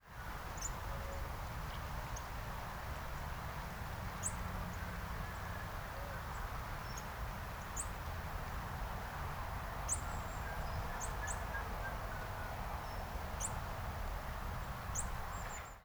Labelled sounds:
Eurasian Nuthatch (Sitta europaea)
- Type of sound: call
- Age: adult
- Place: La Moraña (near Arévalo), Ávila, Castilla y León, Spain
- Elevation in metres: 800
- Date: 2020-12-09 14:00
- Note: Birds jumping from branch to branch of a Populus alba. The habitat is a river near the town, wit a forest of mixed Populus tree